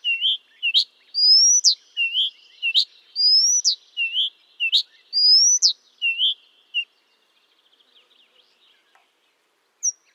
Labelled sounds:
Blyth's Reed Warbler (Acrocephalus dumetorum)
- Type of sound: song